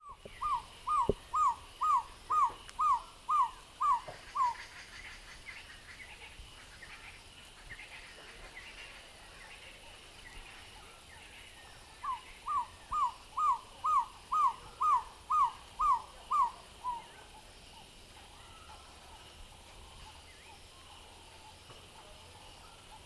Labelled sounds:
African Barred Owlet (Glaucidium capense)
- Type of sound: song
- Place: Kruger Park (near Kruger National Park), Mopani, Limpopo, South Africa
- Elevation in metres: 300
- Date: 2017-04-02 18:00
- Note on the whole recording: Calling naturally from trees near fence on edge of camp before flying out and into bushveld. Not seen, until playback of this call, when perched very close but did not call back